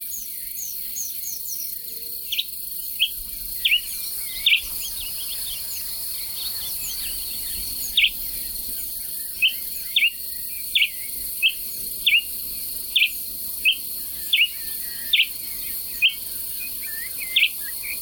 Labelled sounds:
Ruby-crowned Tanager (Tachyphonus coronatus)
- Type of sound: song
- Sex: male
- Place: Campo Mourão, Paraná, Brazil
- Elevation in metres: 650
- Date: 2015-11-05 07:30